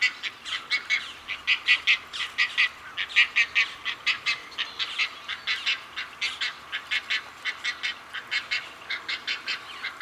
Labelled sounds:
Great Egret (Ardea alba)
- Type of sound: begging call